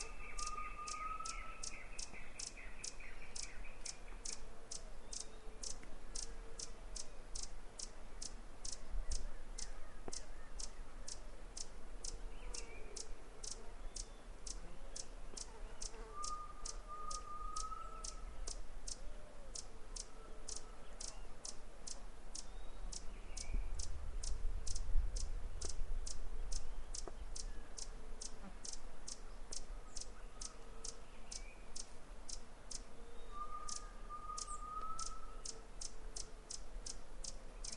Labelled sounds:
Glittering-throated Emerald (Chionomesa fimbriata)
- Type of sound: call